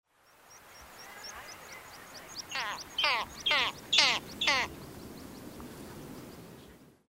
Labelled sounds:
Great Skua (Stercorarius skua)
- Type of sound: call
- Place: Handa, Highland, Scotland, United Kingdom
- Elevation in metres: 90
- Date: 2012-06-06 13:30